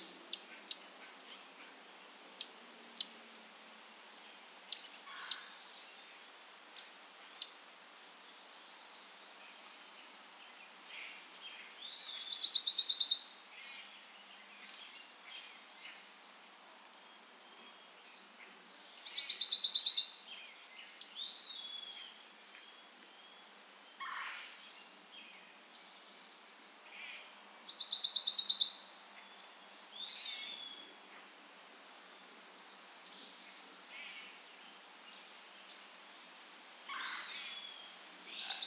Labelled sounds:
Cerulean Warbler (Setophaga cerulea)